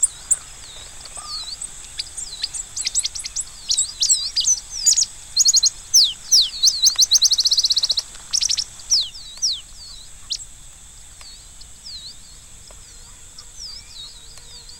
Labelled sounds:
Botteri's Sparrow (Peucaea botterii)
- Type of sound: song
- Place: Las Choapas, Vera Cruz, Mexico
- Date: 2003-04-06 19:00
- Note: ID certainty 90%. (Archiv. tape 161 side B track 35 seq. A)